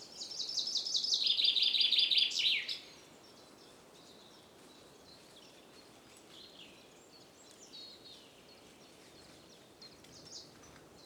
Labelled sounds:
Common Chaffinch (Fringilla coelebs)
- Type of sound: song